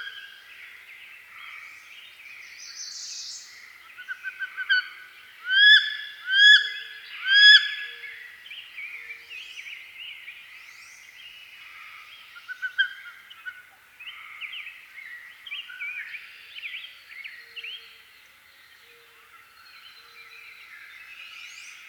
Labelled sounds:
Wood Duck (Aix sponsa)